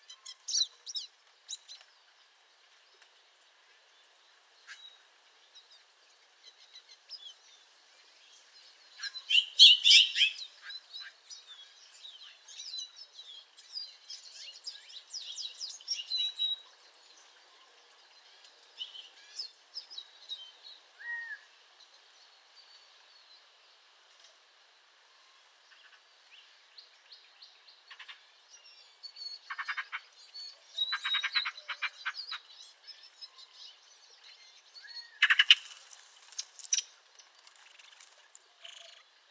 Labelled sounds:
Curve-billed Thrasher (Toxostoma curvirostre)
- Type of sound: alarm call, call, song
- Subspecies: celsum
- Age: adult
- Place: Portal, Arizona, United States
- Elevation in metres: 1400
- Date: 2022-05-22 08:55
- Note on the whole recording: churring alarm calls by 1-3 thrashers (could be related to a snake, which happened later), then 3 became 8 thrashers involving several territories; after 1:24 it gets good, the 8 chased each other around a small Arizona Walnut and nearby mesquites, very aggressive at times toward each other with song phrases, churrs, chucks, rattles, etc